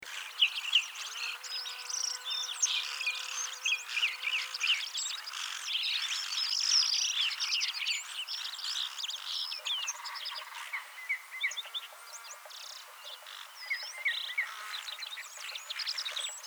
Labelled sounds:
Lark Sparrow (Chondestes grammacus)
- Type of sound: song
- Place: Oaxaca: West of Tehuantepec (north of rd), Mexico
- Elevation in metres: 100
- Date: 2015-03-25 08:43